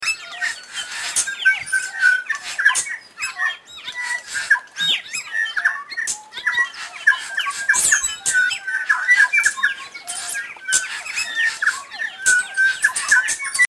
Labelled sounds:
Stitchbird (Notiomystis cincta)
- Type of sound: call
- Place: Tiritiri Matangi Island, New Zealand
- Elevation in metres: 60
- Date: 2012-11-19 11:00